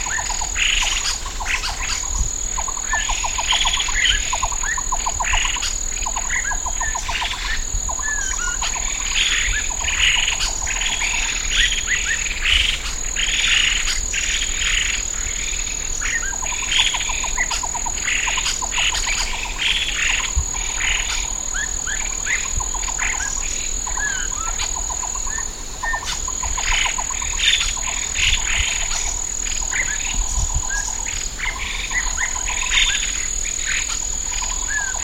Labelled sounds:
Greater Necklaced Laughingthrush (Pterorhinus pectoralis)
- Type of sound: call